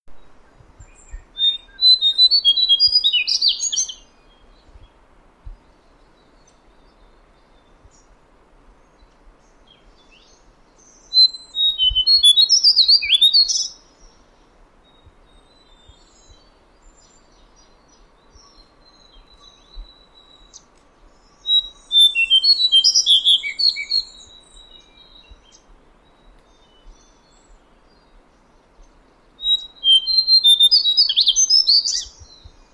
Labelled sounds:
Lesser Shortwing (Brachypteryx leucophris)
- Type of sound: song
- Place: Trongsa, Bhutan
- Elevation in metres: 2000
- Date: 2014-04-17 08:00
- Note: Noise filtered